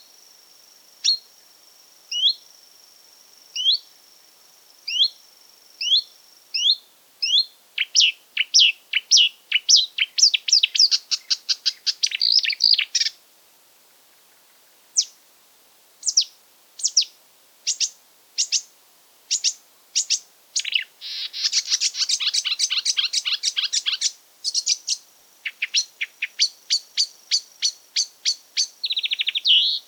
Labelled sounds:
Marsh Warbler (Acrocephalus palustris)
- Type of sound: song